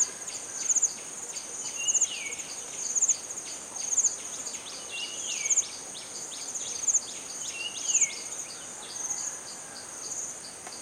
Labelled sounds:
Puff-throated Babbler (Pellorneum ruficeps)
- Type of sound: call